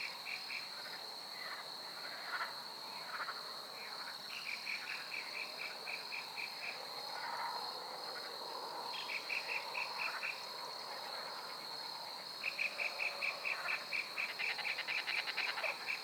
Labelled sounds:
White-throated Kingfisher (Halcyon smyrnensis)